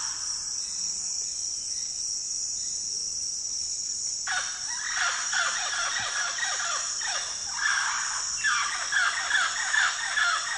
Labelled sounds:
Southern Mealy Amazon (Amazona farinosa)